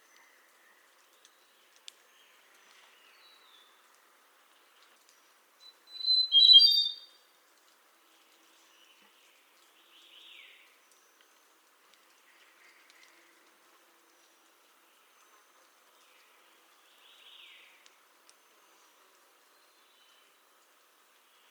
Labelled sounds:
White-tailed Robin (Myiomela leucura)
- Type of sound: song